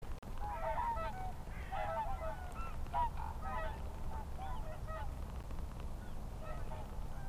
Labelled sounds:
Whooper Swan (Cygnus cygnus)
- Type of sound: flight call
- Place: Müggelspree-Löcknitzer Wald- und Seengebiet (near Spreenhagen), Brandenburg, Germany
- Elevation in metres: 40
- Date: 2014-12-07 09:20